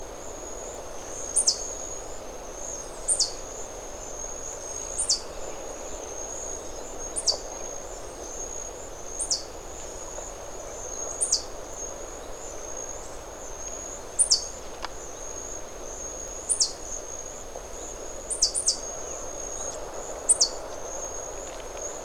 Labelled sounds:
Bicolored Conebill (Conirostrum bicolor)
- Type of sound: call
- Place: Laguna Unare, Anzoategui, Venezuela
- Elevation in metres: 0
- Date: 2002-08-04 06:30
- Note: ID certainty 100%. (Archiv. tape 159 side A track 30 seq. B)